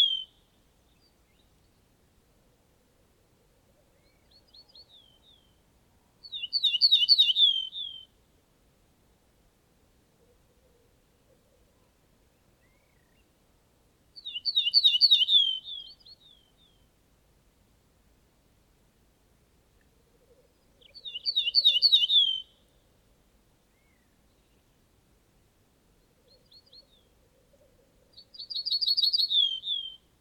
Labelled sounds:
Ortolan Bunting (Emberiza hortulana)
- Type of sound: song